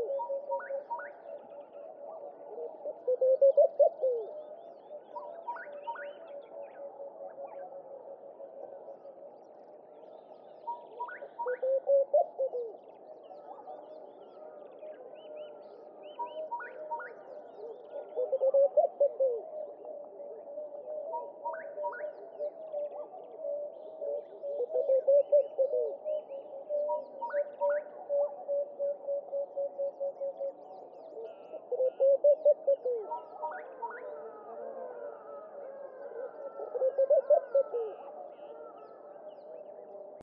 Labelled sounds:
Laughing Dove (Spilopelia senegalensis)
- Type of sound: song